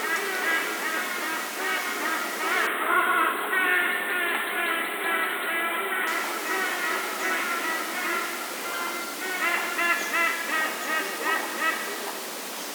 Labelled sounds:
Silvery-cheeked Hornbill (Bycanistes brevis)
- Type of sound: call